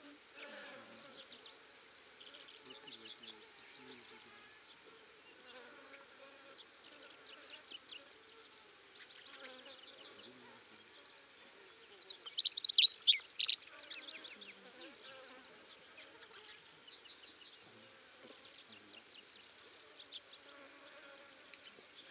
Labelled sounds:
Chestnut-eared Bunting (Emberiza fucata)
- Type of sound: song